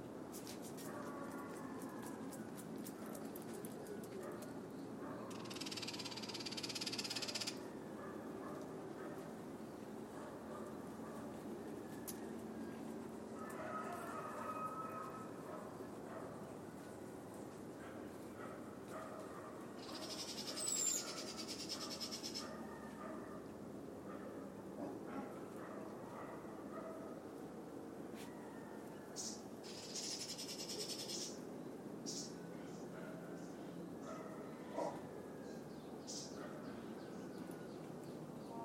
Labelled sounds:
Streak-backed Oriole (Icterus pustulatus)